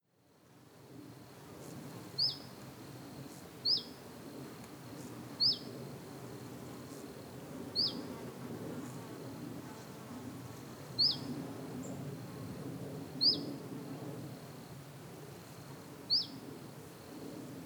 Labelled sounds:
Common Chiffchaff (Phylloscopus collybita)
- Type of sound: call
- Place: Naturpark Stromberg-Heuchelberg, Baden-Württemberg, Germany
- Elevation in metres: 380
- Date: 2017-08-16 14:52
- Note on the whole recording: Sweeoo call. Foraging on young Larch tree, Cut out some handling noise, indicated by fade out / in. High Pass Filter 75 Hz 48 dB, 400 Hz 6 dB. Common Chiffchaff (Phylloscopus collybita) sweeoo calls 2017